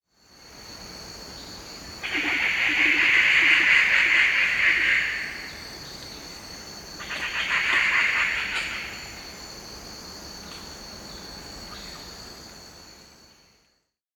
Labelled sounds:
Rufous Treepie (Dendrocitta vagabunda)
- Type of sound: call
- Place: Bardiya National Park, Bardiya, Lumbini Province, Nepal
- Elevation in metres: 170
- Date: 2023-02-25 18:00